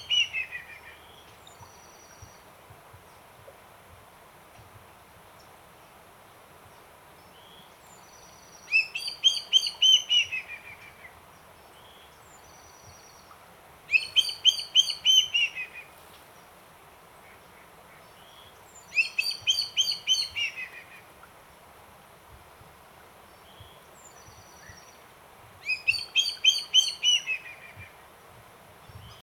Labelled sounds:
Common Black Hawk (Buteogallus anthracinus)
- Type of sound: call